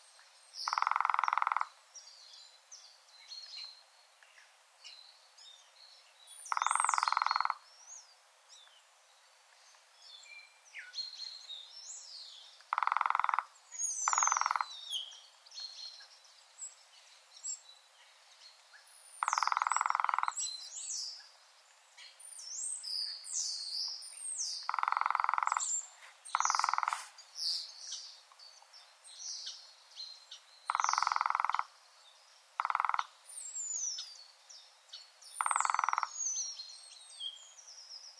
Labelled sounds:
Lesser Spotted Woodpecker (Dryobates minor)
- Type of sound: drumming